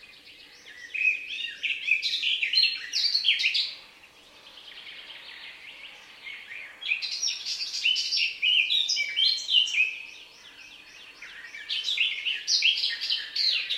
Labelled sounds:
Garden Warbler (Sylvia borin)